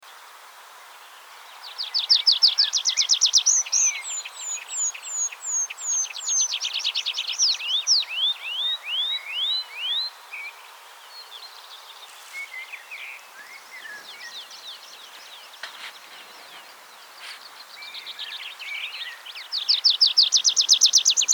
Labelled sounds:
Tree Pipit (Anthus trivialis)
- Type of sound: song
- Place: Dwingelderveld, Drenthe, Netherlands
- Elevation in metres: 5
- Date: 2009-04-16